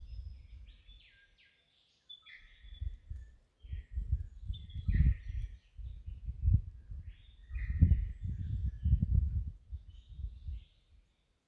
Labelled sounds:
Superb Lyrebird (Menura novaehollandiae)
- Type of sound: call
- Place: Rocky Hall, Bega Valley Shire Council, New South Wales, Australia
- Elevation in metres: 380
- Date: 2021-11-04 11:00